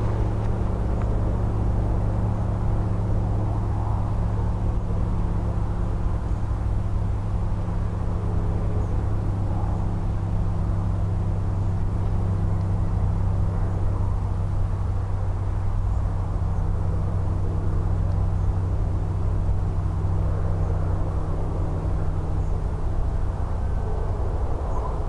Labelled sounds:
Spotted Flycatcher (Muscicapa striata)
- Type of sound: call